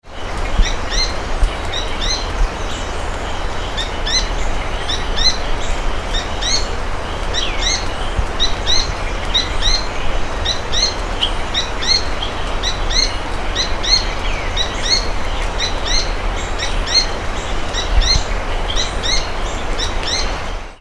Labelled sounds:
Azara's Spinetail (Synallaxis azarae)
- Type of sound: song
- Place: San Pedro, Manu Road, Cusco, Peru
- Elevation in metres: 1400
- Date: 2008-09-17 5:45